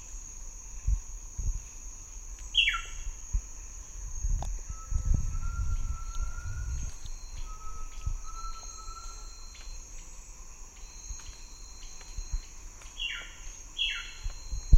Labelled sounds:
Buff-breasted Wren (Cantorchilus leucotis)
- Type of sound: song